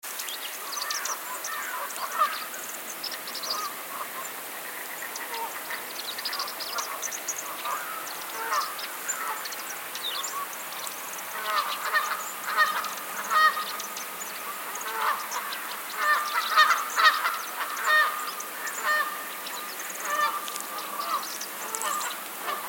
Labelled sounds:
Dark-eyed Junco (Junco hyemalis)
- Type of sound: subsong
- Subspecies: hyemalis
- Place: Powderhorn Park, Minneapolis, Hennepin, Minnesota, United States
- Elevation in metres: 250
- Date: 2012-03-15 12:48
- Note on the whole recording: Very quiet, jumbled song given from the top of a small Phellodendron tree in urban park